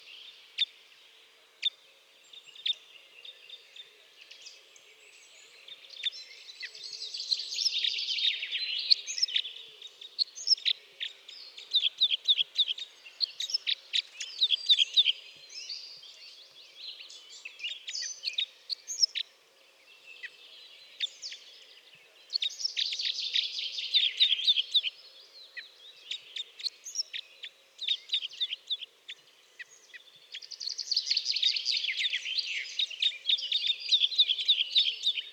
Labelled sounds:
Red Crossbill (Loxia curvirostra)
- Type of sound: alarm call, call, flight call, song
- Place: La Chaumusse, Jura, Bourgogne-Franche-Comté, France
- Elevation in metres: 800
- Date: 2021-04-25 07:00